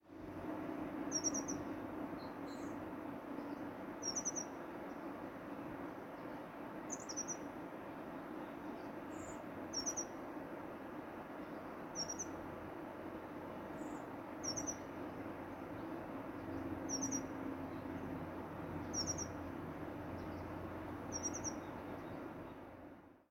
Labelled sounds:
Black-throated Accentor (Prunella atrogularis)
- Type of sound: call
- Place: Almaty, Karasay District, Almaty Province, Kazakhstan
- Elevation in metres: 1600
- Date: 2022-10-03 08:00